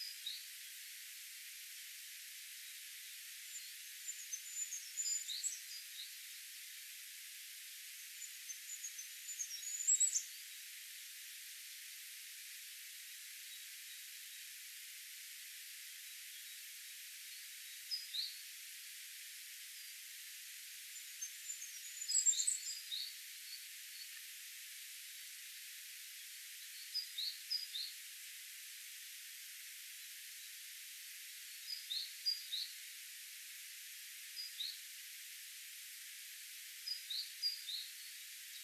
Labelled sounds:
Goldcrest (Regulus regulus)
- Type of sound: song